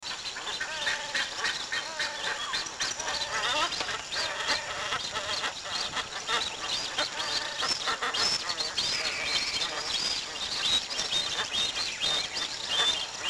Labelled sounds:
Orinoco Goose (Neochen jubata)
- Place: Hato El Cedral, Edo. Apure, Venezuela
- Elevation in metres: 100
- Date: 2011-03-13
- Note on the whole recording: Couple with chicks on a tree